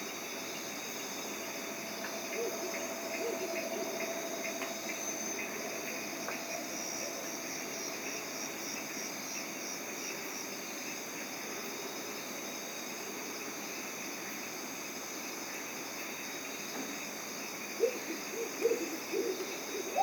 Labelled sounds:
African Wood Owl (Strix woodfordii)